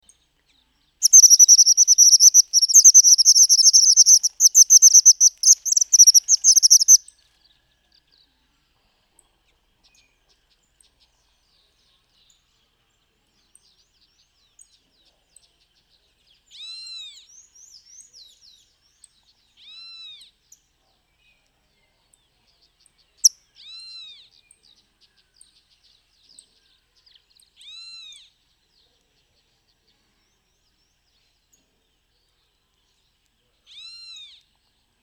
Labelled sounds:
White-throated Kingbird (Tyrannus albogularis)
- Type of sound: call
- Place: Pousada Piuval, Transpantaneira km 12, MT, Brazil
- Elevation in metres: 120
- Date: 2012-10-11 05:15
- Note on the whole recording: song from a pair of birds in response to playback of XC111452. While giving these calls the two birds were perched very close to each other on top of a medium-height tree and held their wings out while moving back and forth slightly